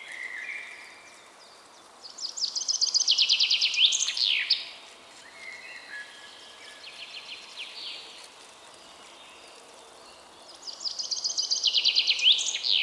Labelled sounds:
Common Chaffinch (Fringilla coelebs)
- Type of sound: song